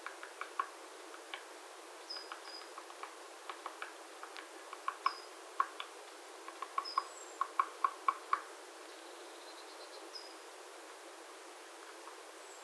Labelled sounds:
Great Spotted Woodpecker (Dendrocopos major)